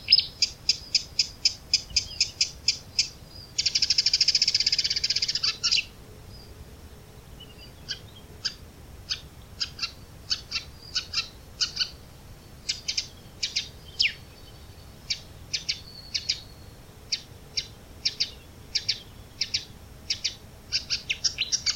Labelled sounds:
Marsh Warbler (Acrocephalus palustris)
- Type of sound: song